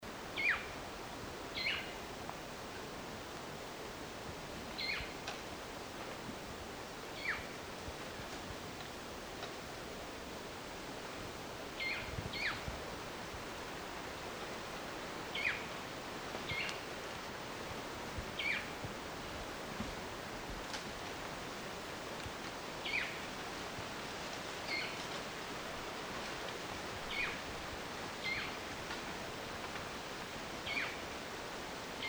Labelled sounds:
Ivory-billed Woodcreeper (Xiphorhynchus flavigaster)
- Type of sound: call
- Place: Belize Rio Bravo Research Area, Orange Walk Dist., Belize
- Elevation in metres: 100
- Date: 1994-02-17